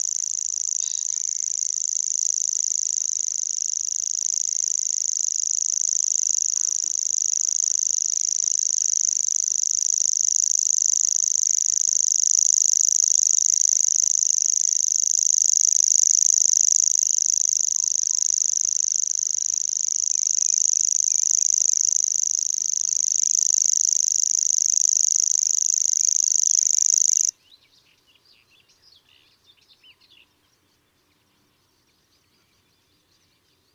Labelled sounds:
Common Grasshopper Warbler (Locustella naevia)
- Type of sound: song